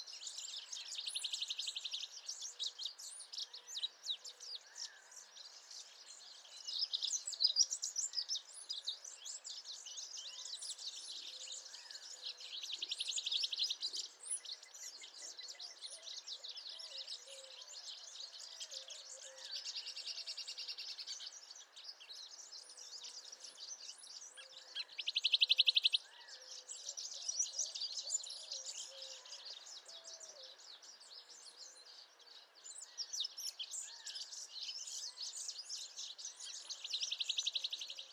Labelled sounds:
Indigo Bunting (Passerina cyanea)
- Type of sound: song